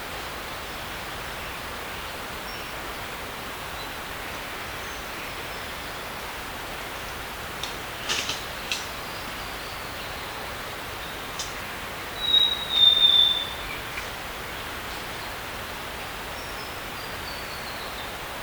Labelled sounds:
Swynnerton's Robin (Swynnertonia swynnertoni)
- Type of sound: song